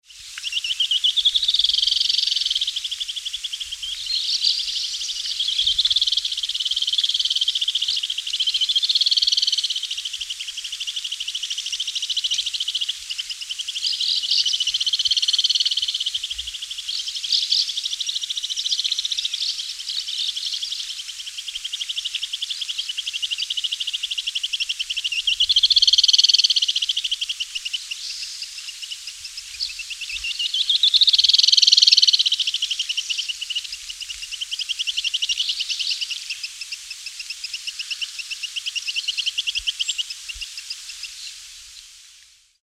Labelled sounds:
Dark-bellied Cinclodes (Cinclodes patagonicus)
- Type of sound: song
- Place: PN Conguillio-Laguna Captren, IX Region, Chile
- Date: 2004-11-17